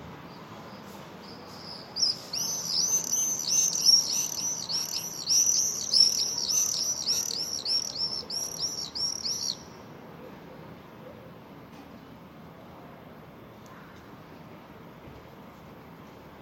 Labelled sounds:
Common Swift (Apus apus)
- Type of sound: duet